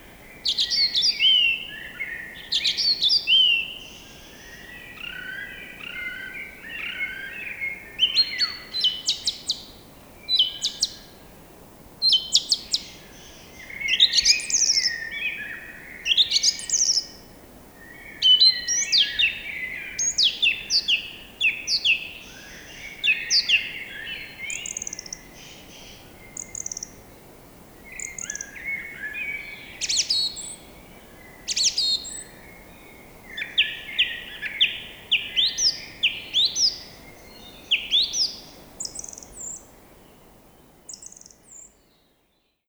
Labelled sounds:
Song Thrush (Turdus philomelos)
- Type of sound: song